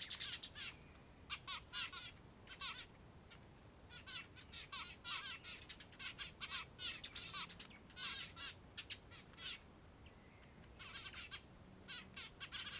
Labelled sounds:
Eurasian Tree Sparrow (Passer montanus)